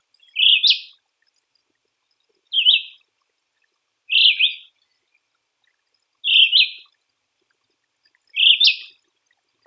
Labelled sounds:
Chivi Vireo (Vireo chivi)
- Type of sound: song
- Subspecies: chivi
- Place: nascente ribeirão Monte Santo, Rio Sono, Tocantins, Brazil
- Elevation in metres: 300
- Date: 2016-08-27 07:00